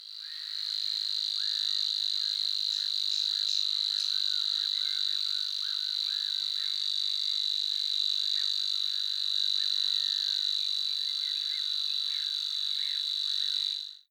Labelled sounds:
Savi's Warbler (Locustella luscinioides)
- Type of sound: song
- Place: Breukeleveen, Wijdemeren, Noord-Holland, Netherlands
- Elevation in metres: 0
- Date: 2016-05-04 14:06